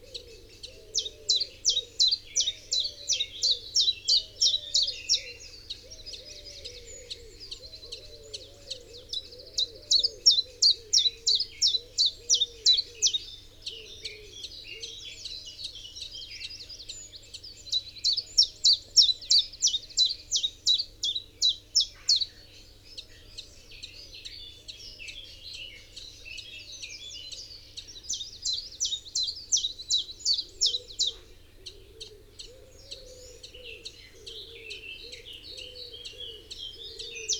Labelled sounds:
Common Chiffchaff (Phylloscopus collybita)
- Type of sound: song